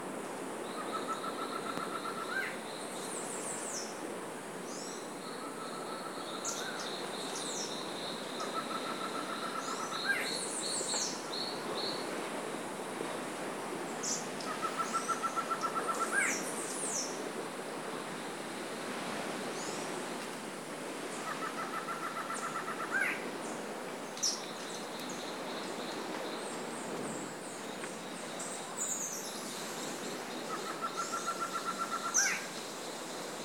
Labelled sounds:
Black-crowned Antshrike (Thamnophilus atrinucha)
- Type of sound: song
- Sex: male
- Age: adult
- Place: Yard, Boca del Drago, Isla Colon, Bocas del Toro, Panama
- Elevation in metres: 10
- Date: 2019-10-26 11:00
- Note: Pair in forest in backyard; recorded off our deck